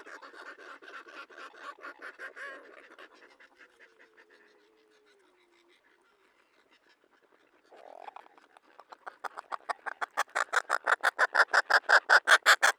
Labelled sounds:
Antarctic Petrel (Thalassoica antarctica)